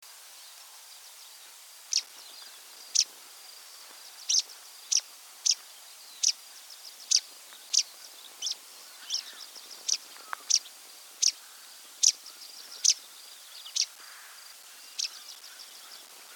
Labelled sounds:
African Pipit (Anthus cinnamomeus)
- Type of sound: call
- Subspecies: rufuloides
- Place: South Africa Benfontijn Gamereserve, Lejweleputswa, Free State, South Africa
- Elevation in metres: 1200
- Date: 2013-01-21